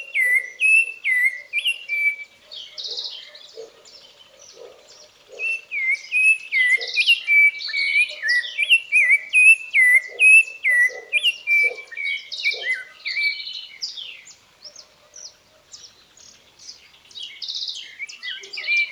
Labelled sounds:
Rufous-bellied Thrush (Turdus rufiventris)
- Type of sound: song